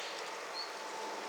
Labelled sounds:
Common Chiffchaff (Phylloscopus collybita)
- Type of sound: call
- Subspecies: tristis
- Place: Herblay, Val-d'Oise, Île-de-France, France
- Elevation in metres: 20
- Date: 2019-11-17 09:00